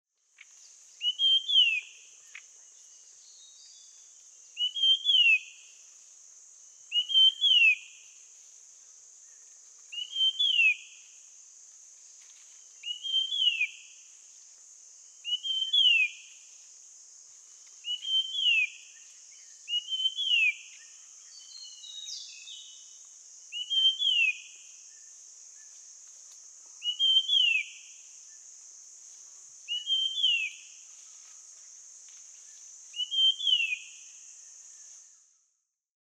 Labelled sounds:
Puff-throated Babbler (Pellorneum ruficeps)
- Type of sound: song
- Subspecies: dusiti
- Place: Tambon Hin Tung, Amphoe Mueang Nakhon Nayok, Chang Wat Nakhon Nayok, Thailand
- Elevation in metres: 800
- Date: 2016-02-12 09:30